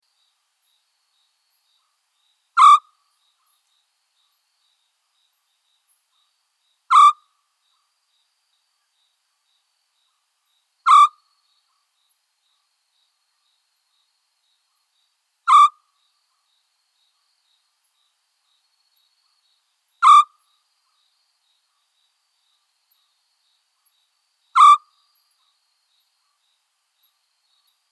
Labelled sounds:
African Scops Owl (Otus senegalensis)
- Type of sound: song
- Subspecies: senegalensis
- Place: Kruger Park (near Kruger National Park), Mopani, Limpopo, South Africa
- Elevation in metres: 360
- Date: 2003-02-11 21:00